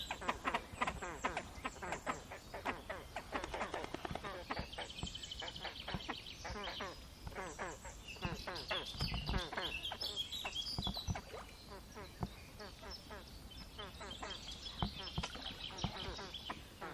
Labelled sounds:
Great Crested Grebe (Podiceps cristatus)
- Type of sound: call, song
- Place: Region Hannover (near Wunstorf), Niedersachsen, Germany
- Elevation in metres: 40
- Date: 2021-05-17 11:10